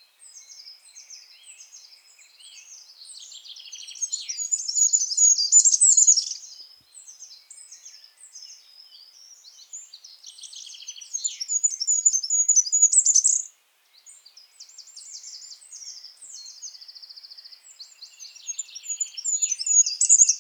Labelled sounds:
Goldcrest (Regulus regulus)
- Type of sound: song